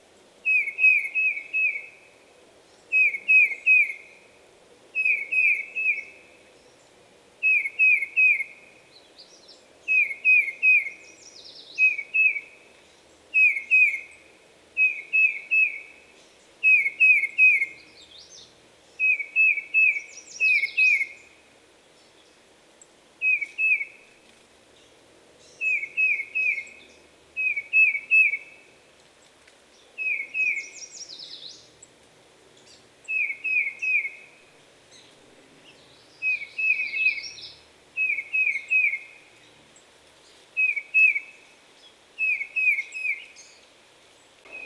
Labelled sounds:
Tufted Titmouse (Baeolophus bicolor)
- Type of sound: song